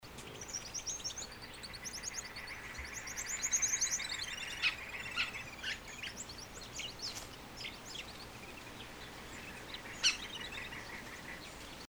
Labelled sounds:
Black-throated Sparrow (Amphispiza bilineata)
- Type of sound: twitter
- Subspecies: deserticola
- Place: Portal, Arizona, United States
- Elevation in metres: 1400
- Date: 2012-08-28 10:16
- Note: ID presumed